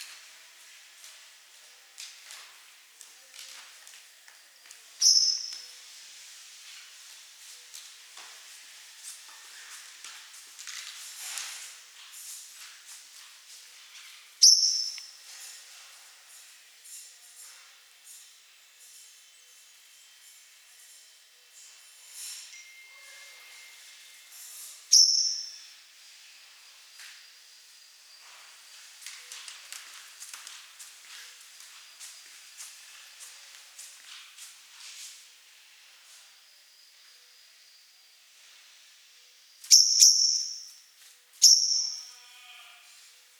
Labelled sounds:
Cape Wagtail (Motacilla capensis)